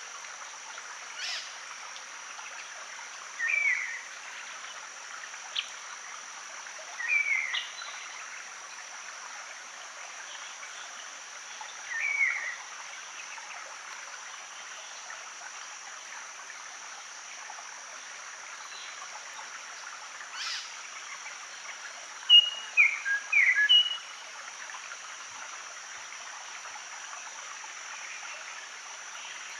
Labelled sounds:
Philippine Bulbul (Hypsipetes philippinus)
- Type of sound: song